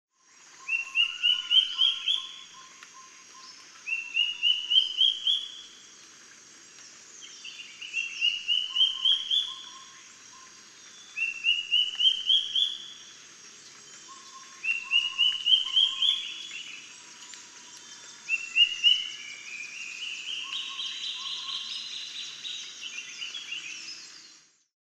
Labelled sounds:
Square-tailed Drongo-Cuckoo (Surniculus lugubris)
- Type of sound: song
- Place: Rainforest Discovery Center, Sepilok, Sabah, Borneo, Malaysia
- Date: 2017-02-11 07:00